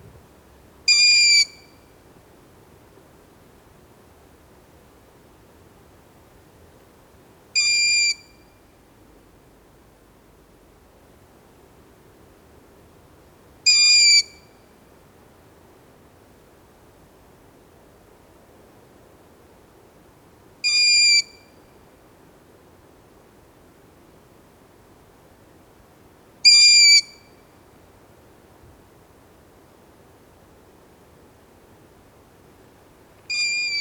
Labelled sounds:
Long-eared Owl (Asio otus)
- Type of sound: begging call